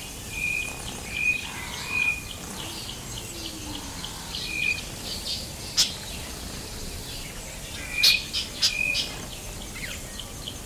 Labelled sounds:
Barred Wren-Warbler (Calamonastes fasciolatus)
- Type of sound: call